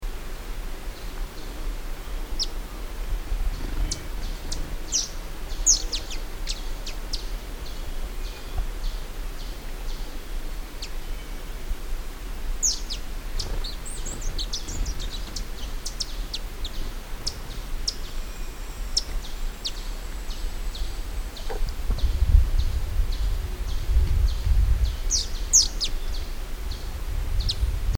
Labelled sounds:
Cinnamon Flycatcher (Pyrrhomyias cinnamomeus)
- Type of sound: call, song
- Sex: female, male
- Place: Florida, Departamento de Santa Cruz, Bolivia
- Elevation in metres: 2100
- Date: 2019-11-30 09:10
- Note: two birds communicating close to a nest side?